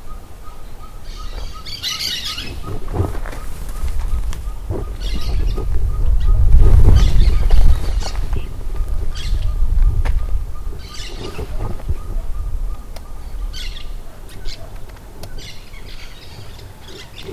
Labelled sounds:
Ferruginous Pygmy Owl (Glaucidium brasilianum)
- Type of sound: song